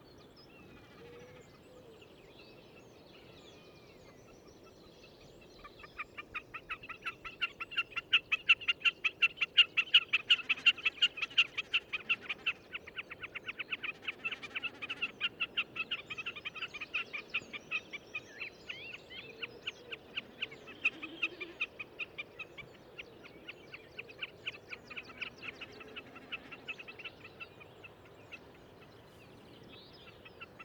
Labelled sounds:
Common Snipe (Gallinago gallinago)
- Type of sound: flight call